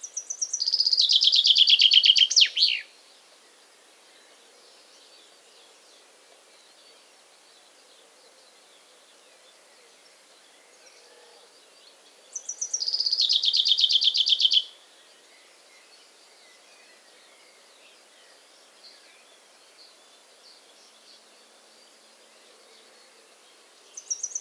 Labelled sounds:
Common Chaffinch (Fringilla coelebs)
- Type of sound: song